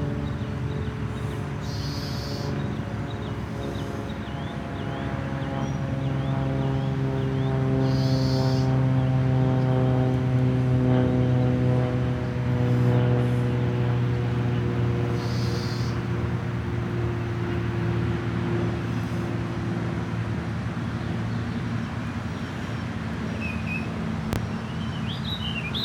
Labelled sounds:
Warbling Vireo (Vireo gilvus)